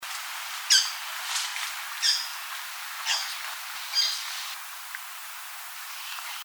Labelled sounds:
Dimorphic Fantail (Rhipidura brachyrhyncha)
- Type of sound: call
- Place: Kumul Lodge, Enga province, Papua New Guinea
- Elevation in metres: 2600
- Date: 2007-06-24 15:23
- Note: Heavily filtered and edited to get rid of most of the human voices